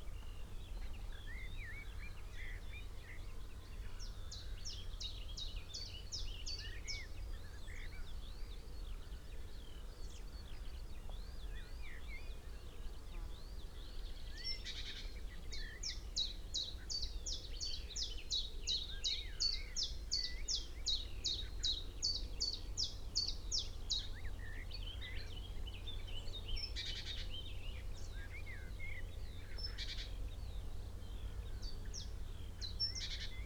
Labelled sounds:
Common Chiffchaff (Phylloscopus collybita)
- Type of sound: song